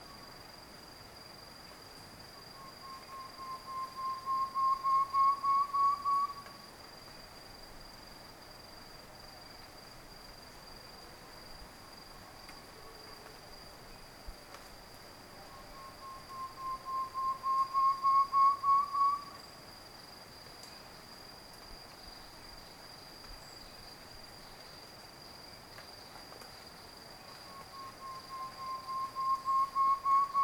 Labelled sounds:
Tepui Antpitta (Myrmothera simplex)
- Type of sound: song
- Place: KM748, Troncal 10, Sierra de Lema, Bolívar, Venezuela
- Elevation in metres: 1400
- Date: 2013-02-07 17:04
- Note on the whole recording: Distance to mic. 10m. Natural song, seven phrases. At very edge of forest by roadside ditch. Appeared to be 2-3m above ground